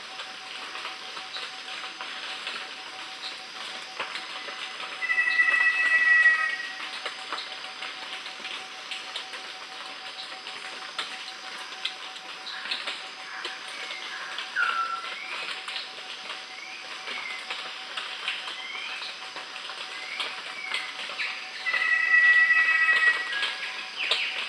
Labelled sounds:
Banded Yellow Robin (Gennaeodryas placens)
- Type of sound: song